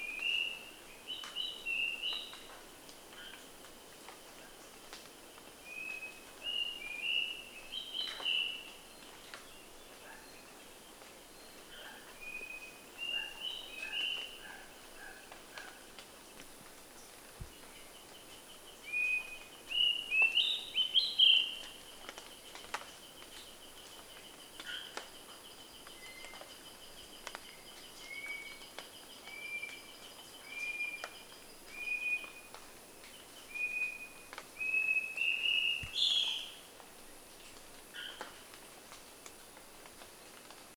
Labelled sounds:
Brush Cuckoo (Cacomantis variolosus)
- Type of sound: song